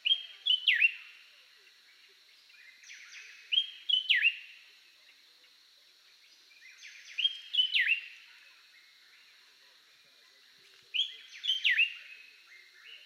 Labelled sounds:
Kretschmer's Longbill (Macrosphenus kretschmeri)
- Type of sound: song